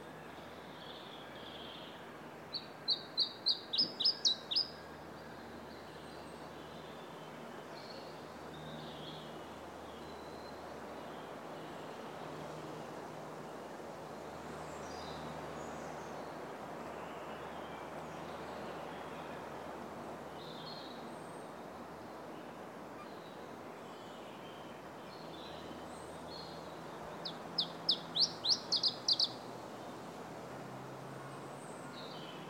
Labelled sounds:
Iberian Chiffchaff (Phylloscopus ibericus)
- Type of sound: song